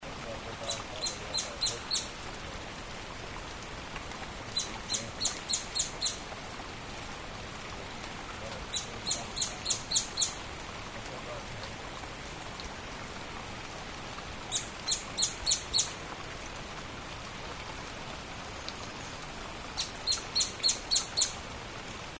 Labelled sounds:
Streak-capped Treehunter (Thripadectes virgaticeps)
- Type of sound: call
- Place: Montezuma Road, Tatama National Park, Western Andes, Colombia
- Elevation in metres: 1250
- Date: 2012-05-04 07:00